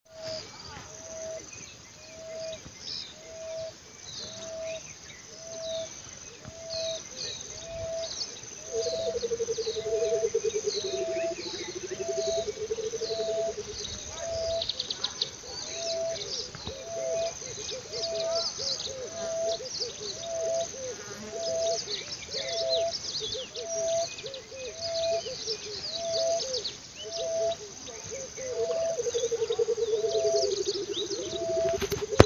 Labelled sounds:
Red-chested Flufftail (Sarothrura rufa)
- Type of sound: song
- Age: adult
- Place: Mandegee farm, oloitoktok, Kenya
- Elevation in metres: 1500
- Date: 2023-04-01 7:40
- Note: slightly amplified